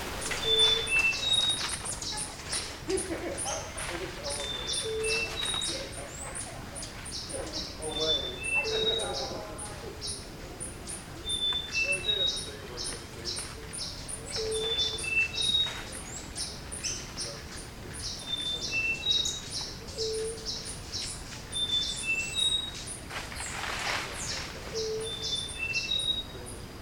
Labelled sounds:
Slaty-backed Nightingale-Thrush (Catharus fuscater)
- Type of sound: song
- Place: San Lorenzo road, Santa Marta mountains, Magdalena, Colombia
- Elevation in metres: 2200
- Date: 2016-04-04 07:00